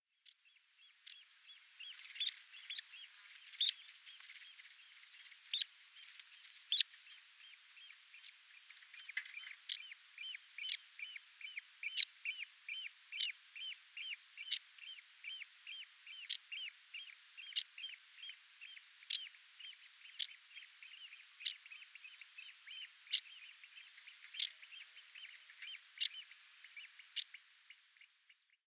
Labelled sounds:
Meadow Pipit (Anthus pratensis)
- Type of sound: alarm call
- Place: Steigen, Nordland, Norway
- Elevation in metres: 100
- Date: 2015-07-11 10:30
- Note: alarming near nest